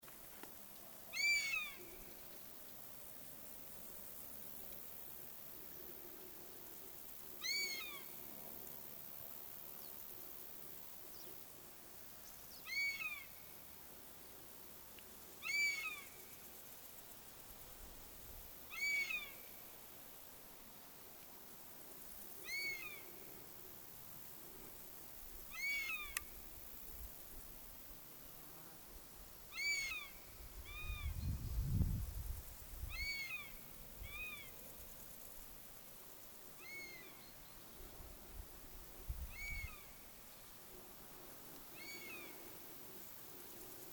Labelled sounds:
European Honey Buzzard (Pernis apivorus)
- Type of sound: call
- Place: Neretas pagasts, Nereta Municipality, Latvia
- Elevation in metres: 100
- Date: 2016-07-29 11:54